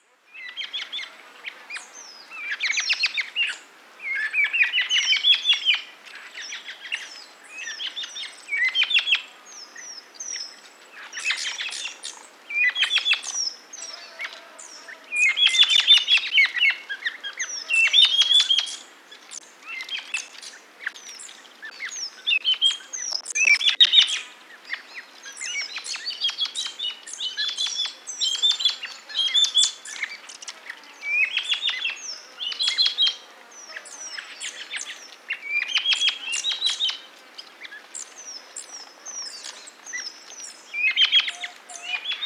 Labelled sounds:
Chestnut-crowned Babbler (Pomatostomus ruficeps)
- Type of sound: song
- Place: Bowra Station, near Cunnamulla, Queensland, Australia
- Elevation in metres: 200
- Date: 2015-10-14 10:00